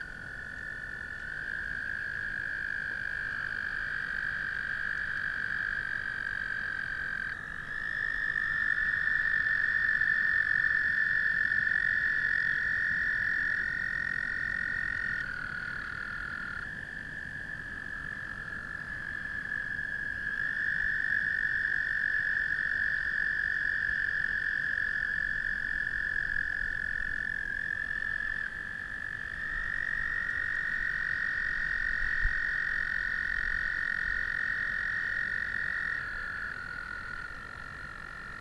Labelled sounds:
American Toad (Anaxyrus americanus)
- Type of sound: advertisement call